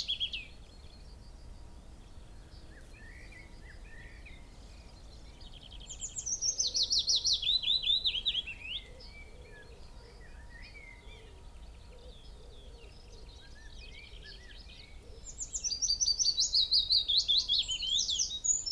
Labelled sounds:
Willow Warbler (Phylloscopus trochilus)
- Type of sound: song